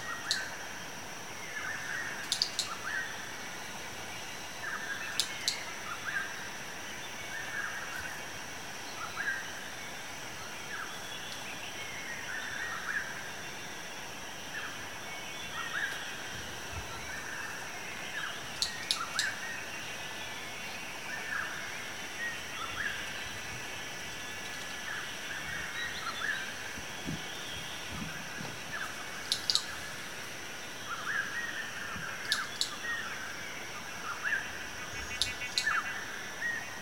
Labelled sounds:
Grey-sided Scimitar Babbler (Erythrogenys swinhoei)
- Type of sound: song